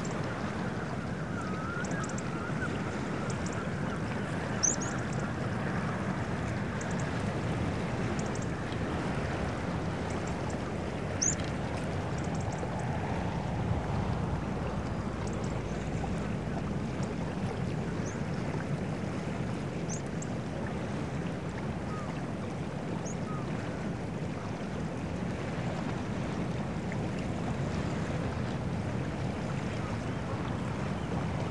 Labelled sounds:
European Rock Pipit (Anthus petrosus)
- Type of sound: flight call